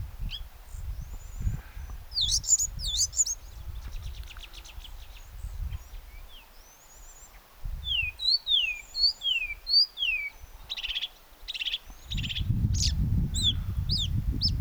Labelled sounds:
Kalahari Scrub Robin (Cercotrichas paena)